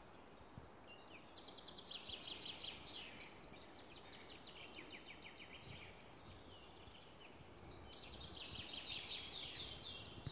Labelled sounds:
Red-breasted Flycatcher (Ficedula parva)
- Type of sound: song